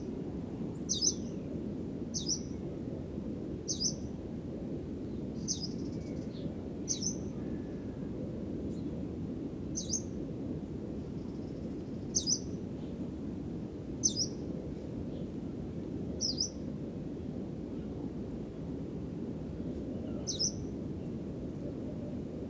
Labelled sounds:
Hume's Leaf Warbler (Phylloscopus humei)
- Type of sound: call